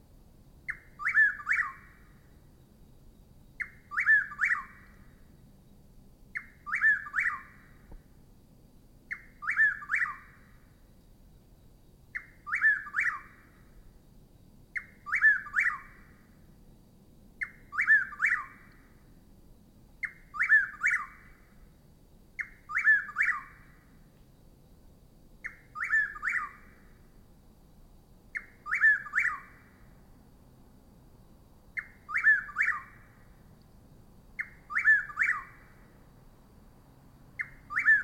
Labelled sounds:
Chuck-will's-widow (Antrostomus carolinensis)
- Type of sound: song